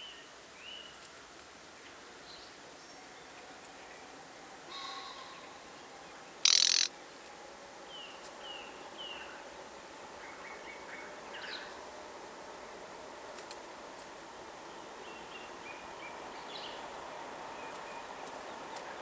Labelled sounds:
Marsh Warbler (Acrocephalus palustris)